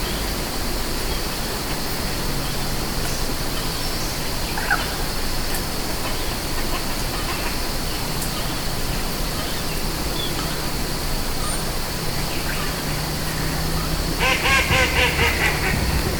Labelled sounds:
Pacific Black Duck (Anas superciliosa)
- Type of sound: call